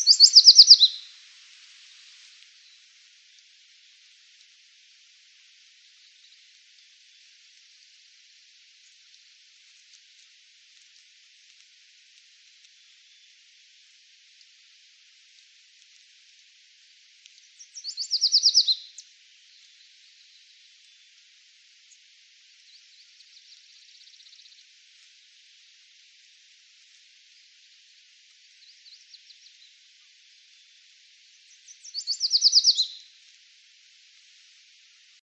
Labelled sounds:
American Yellow Warbler (Setophaga aestiva)
- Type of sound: song